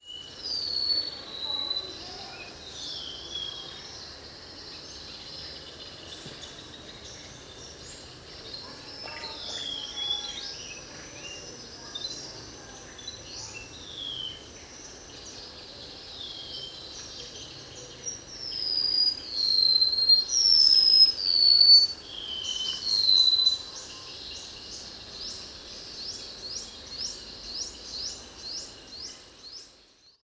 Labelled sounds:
Golden-bellied Gerygone (Gerygone sulphurea)
- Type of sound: song
- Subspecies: sulphurea
- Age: adult
- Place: Tram Chim National Park, Vietnam
- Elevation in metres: 0
- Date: 2024-01-07 12:00